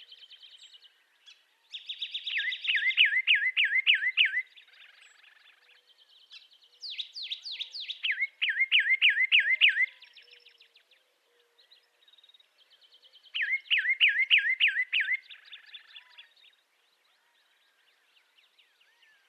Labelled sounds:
Pyrrhuloxia (Cardinalis sinuatus)
- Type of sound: song